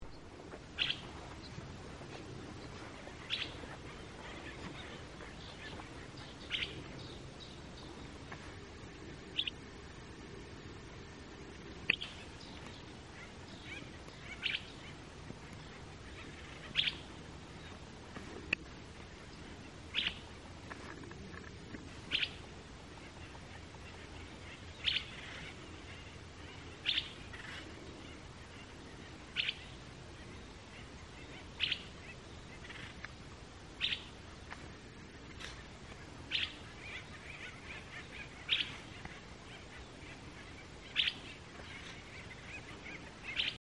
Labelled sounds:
California Thrasher (Toxostoma redivivum)
- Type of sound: call
- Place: Lake Forest, Orange County, California, United States
- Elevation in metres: 300
- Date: 2017-09-14 17:00
- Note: Riparian and oak woodland canyon. California Thrasher was perched in shrub, but could be clearly seen. Nearby Acorn Woodpeckers were very vocal